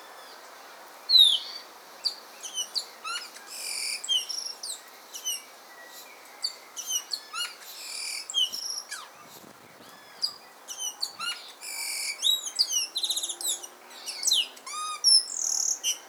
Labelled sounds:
Greyish Baywing (Agelaioides badius)
- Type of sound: call, song
- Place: Campo Mourão, estado do Paraná., Brazil
- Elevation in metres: 500
- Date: 2022-12-04 09:30